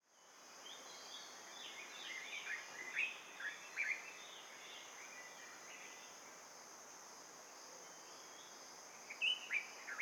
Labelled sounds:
Dark-capped Bulbul (Pycnonotus tricolor)
- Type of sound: song
- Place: Kigali, Gasabo, Kigali City, Rwanda
- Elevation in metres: 1500
- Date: 2023-07-23 06:00